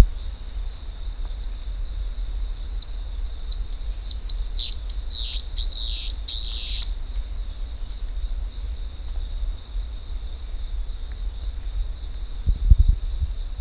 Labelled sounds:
Scaled Antbird (Drymophila squamata)